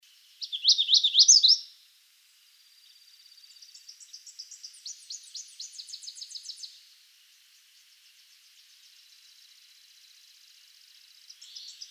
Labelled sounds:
Magnolia Warbler (Setophaga magnolia)
- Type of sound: song
- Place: Luyben Mainline Access Road, Liard Highway, British Columbia, Canada
- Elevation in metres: 500
- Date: 2014-06-16 05:43
- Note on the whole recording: Individual No 4 recorded at this location